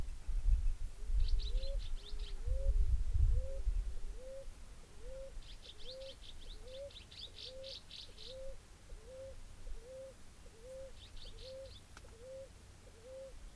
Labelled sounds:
Southern Rough-winged Swallow (Stelgidopteryx ruficollis)
- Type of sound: flight call, song
- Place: Córrego Batalha, Paracatu, Minas Gerais, Brazil
- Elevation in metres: 950
- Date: 2023-09-28 13:23